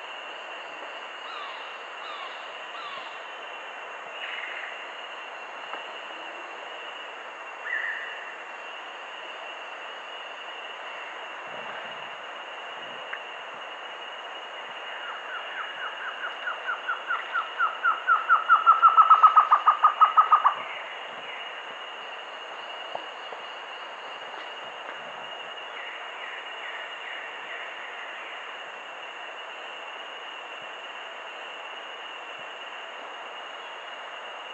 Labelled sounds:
Baird's Trogon (Trogon bairdii)
- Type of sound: song
- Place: Esquinas lodge, Piedras Blancas NP, Puntarenas, Costa Rica
- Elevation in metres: 260
- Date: 2016-12-11 10:09